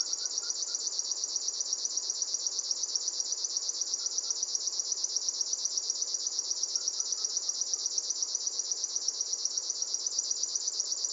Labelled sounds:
River Warbler (Locustella fluviatilis)
- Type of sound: song